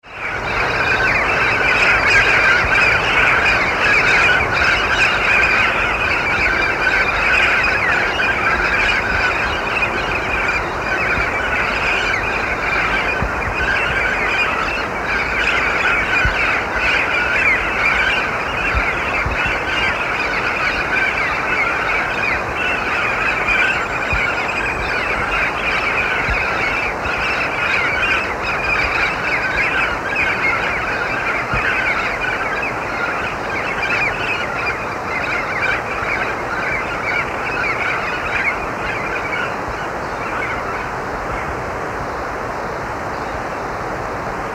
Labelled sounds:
Tucuman Amazon (Amazona tucumana)
- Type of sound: call
- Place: Chuquisaca: SSE Portillo, Bolivia
- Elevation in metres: 2600
- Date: 1995-04-03
- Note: Tall Podocarpus forest. Ref.: NK CXB 389-402